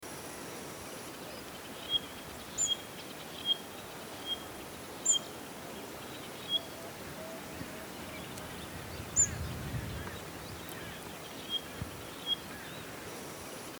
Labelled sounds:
Pygmy Batis (Batis perkeo)
- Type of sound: call
- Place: Tsavo West NP (north), Kenya
- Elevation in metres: 850
- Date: 2017-04-02 16:30